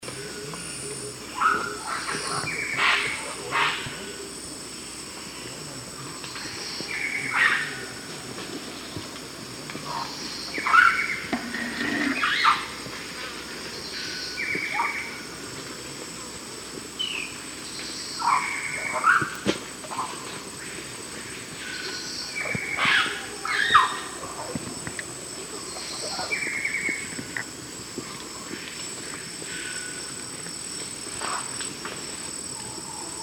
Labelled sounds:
Casqued Oropendola (Cacicus oseryi)
- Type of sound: call, calls
- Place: Orellana: s-bank Río Napo: between Añangu and Laguna Añangu, Ecuador
- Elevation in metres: 240
- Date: 1992-09-09 16:00